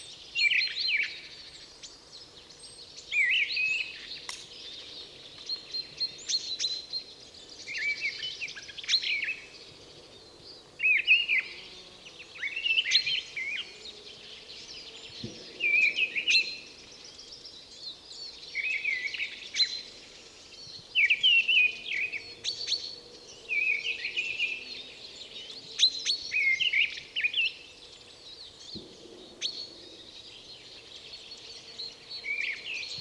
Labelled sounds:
Mistle Thrush (Turdus viscivorus)
- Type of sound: song
- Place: Viry, Jura, Bourgogne-Franche-Comté, France
- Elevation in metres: 800
- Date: 2021-02-28 15:00